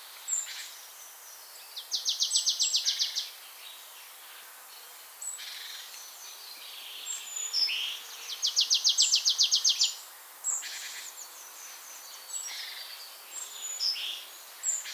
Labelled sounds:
Marsh Tit (Poecile palustris)